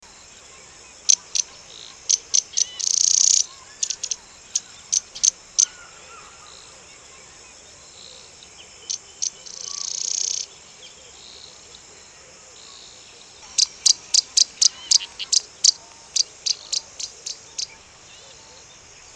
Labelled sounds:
Ethiopian Cisticola (Cisticola lugubris)
- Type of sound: song
- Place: Lake Ziway, Ethiopia
- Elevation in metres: 1600
- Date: 2014-12-29 17:20
- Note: song both while perched and in flight from the same bird as in XC210039, in response to playback